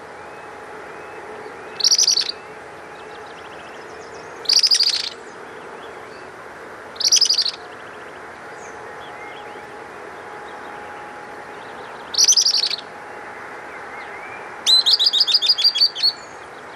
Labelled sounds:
Southern Beardless Tyrannulet (Camptostoma obsoletum)